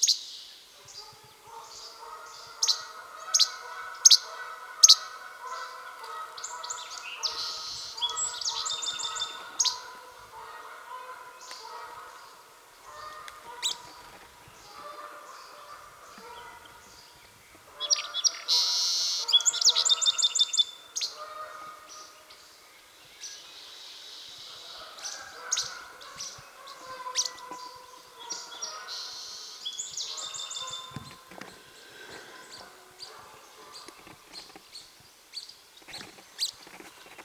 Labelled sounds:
Least Flycatcher (Empidonax minimus)